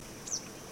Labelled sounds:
Eastern Yellow Wagtail (Motacilla tschutschensis)
- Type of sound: flight call
- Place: Tuaran, Bahagian Pantai Barat, Sabah, Malaysia
- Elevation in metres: 12
- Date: 2013-11-30 13:30